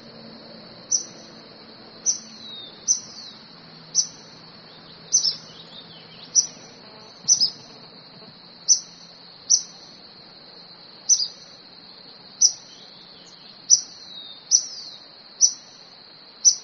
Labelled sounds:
Black Phoebe (Sayornis nigricans)
- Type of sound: song